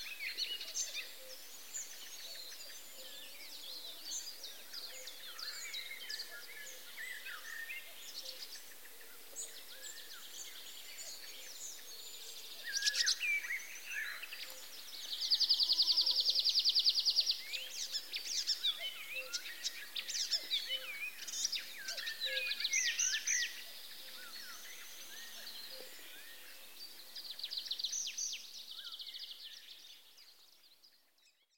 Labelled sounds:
Icterine Warbler (Hippolais icterina)
- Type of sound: song